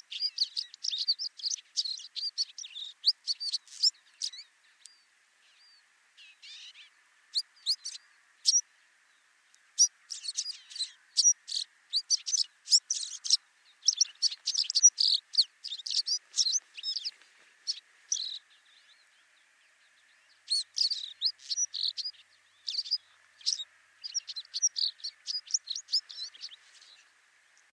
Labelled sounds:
Rufous-necked Snowfinch (Pyrgilauda ruficollis)
- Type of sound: song